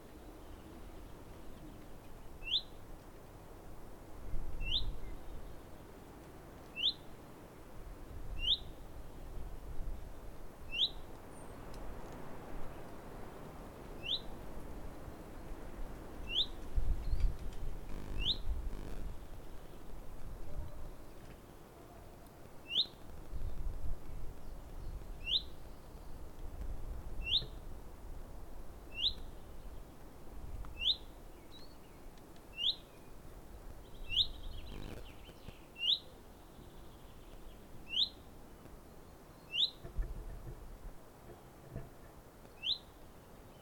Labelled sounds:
Common Chaffinch (Fringilla coelebs)
- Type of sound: call